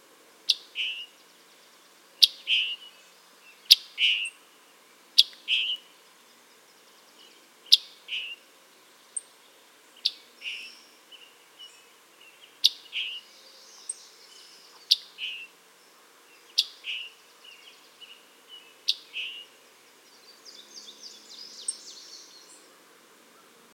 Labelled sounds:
Scarlet Tanager (Piranga olivacea)